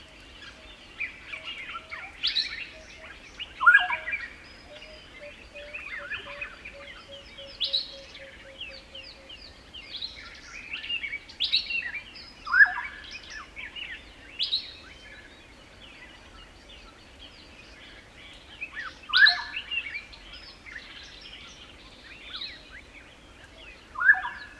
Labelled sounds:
Black-headed Oriole (Oriolus larvatus)
- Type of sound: song